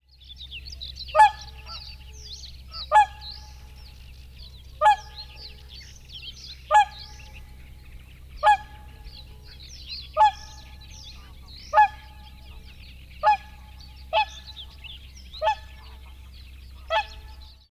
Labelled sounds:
Whooper Swan (Cygnus cygnus)
- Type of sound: call
- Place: Pietkowo, Podlaskie Voivodeship, Poland
- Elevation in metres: 130
- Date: 2024-05-03 07:00